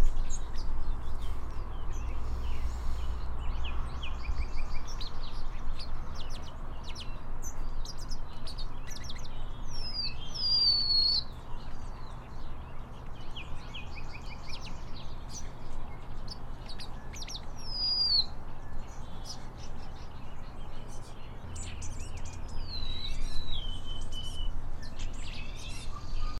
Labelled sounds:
Golden-crowned Sparrow (Zonotrichia atricapilla)
- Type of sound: song